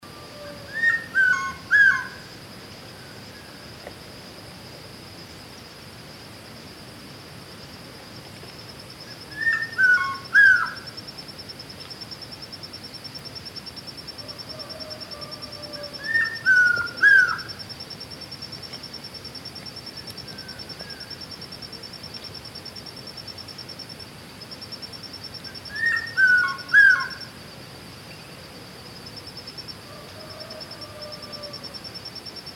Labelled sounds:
Chestnut-crowned Antpitta (Grallaria ruficapilla)
- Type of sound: song
- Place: Azuay: upper Yunguilla Valley, Ecuador
- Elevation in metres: 1650
- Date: 1998-11-19 07:20